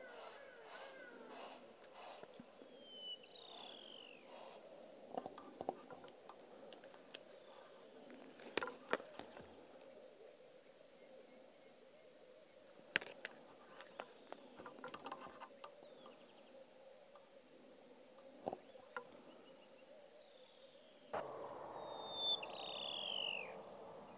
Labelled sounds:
African Rock Pipit (Anthus crenatus)
- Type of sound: song